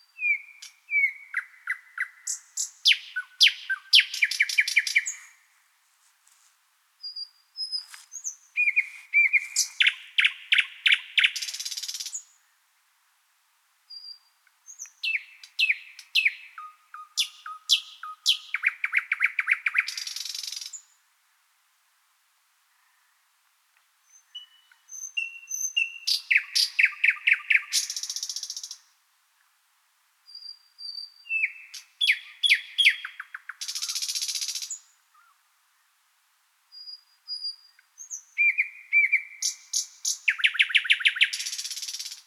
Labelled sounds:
Thrush Nightingale (Luscinia luscinia)
- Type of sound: song